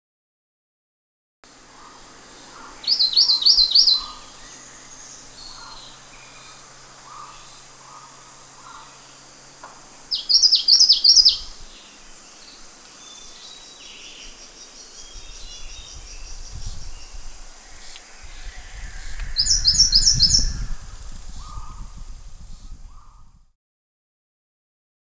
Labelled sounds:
Grey-cheeked Warbler (Phylloscopus poliogenys)
- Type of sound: song
- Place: Komtum province, Vietnam
- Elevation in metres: 1200